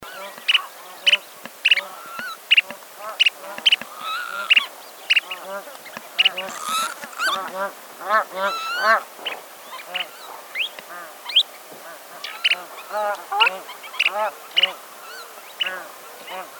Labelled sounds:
Kentish Plover (Charadrius alexandrinus)
- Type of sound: flight call
- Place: Bayankhongor, Mongolia
- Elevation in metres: 1300
- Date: 2018-06-14 09:28